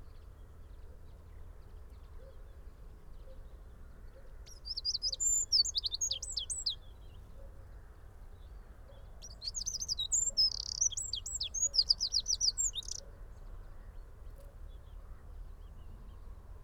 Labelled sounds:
Eurasian Wren (Troglodytes troglodytes)
- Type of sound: song